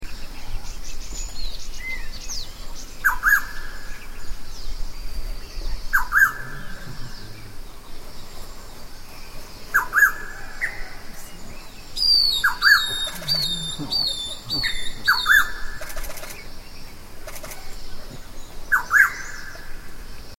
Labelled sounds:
Rusty-cheeked Scimitar Babbler (Erythrogenys erythrogenys)
- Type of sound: song
- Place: Shemgang, Bhutan
- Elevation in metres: 1200
- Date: 2011-04-14 13:25